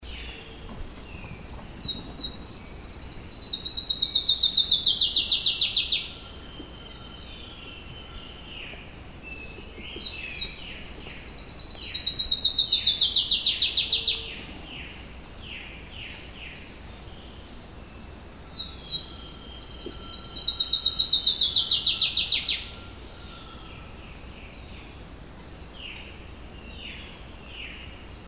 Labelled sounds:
Buff-rumped Warbler (Myiothlypis fulvicauda)
- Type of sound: song
- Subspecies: semicervina
- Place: Pichincha: Río Guaycuyacu, Ecuador
- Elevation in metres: 500
- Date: 2016-11-06 06:00